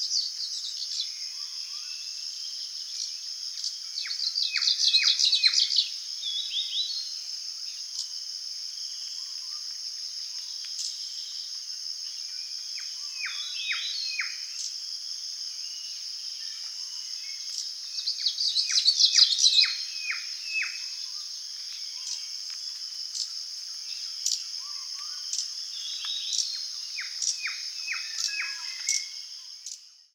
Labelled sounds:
Kamchatka Leaf Warbler (Phylloscopus examinandus)